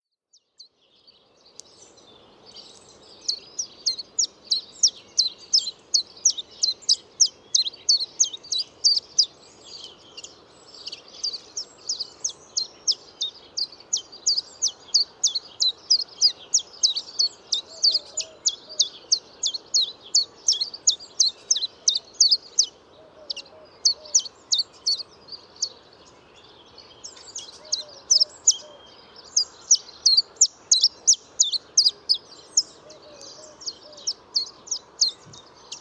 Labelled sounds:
Common Chiffchaff (Phylloscopus collybita)
- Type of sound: song
- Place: Aiguamolls de l'Empordà, Alt Empordà, Catalunya, Spain
- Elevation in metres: 0
- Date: 2020-02-02 09:30